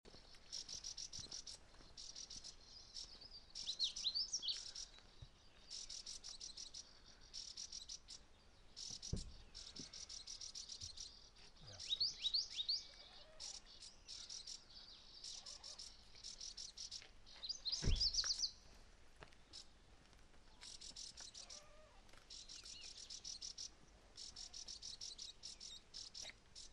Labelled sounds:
Grey-hooded Parrotbill (Sinosuthora zappeyi)
- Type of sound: call
- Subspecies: zappeyi
- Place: Yaan Shi, Sichuan Sheng, China
- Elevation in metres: 1100
- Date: 2016-06-07 17:30